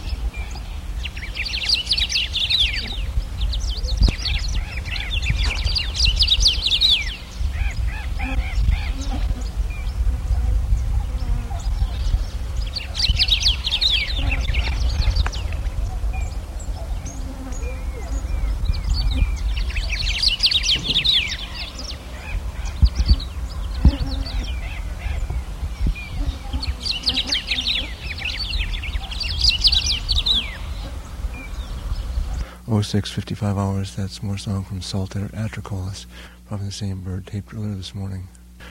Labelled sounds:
Black-throated Saltator (Saltatricula atricollis)
- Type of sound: song